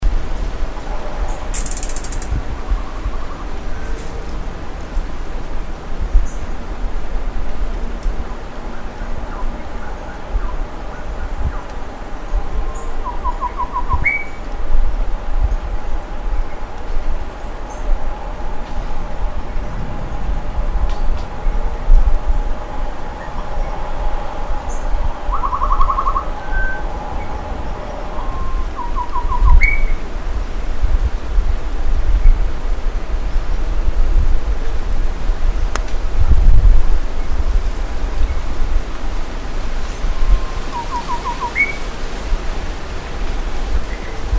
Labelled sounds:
Niceforo's Wren (Thryophilus nicefori)
- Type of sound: song
- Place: Soata (Reserva de Aves para Amazilia castaneiventris y Macroagelaius), Colombia
- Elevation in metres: 1800
- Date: 2006-01-20 06:36